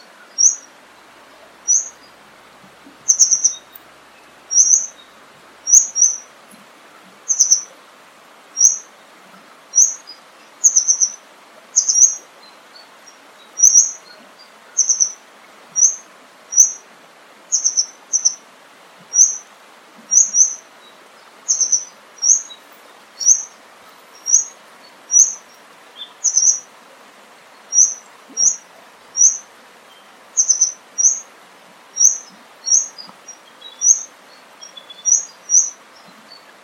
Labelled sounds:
Grey Wagtail (Motacilla cinerea)
- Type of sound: call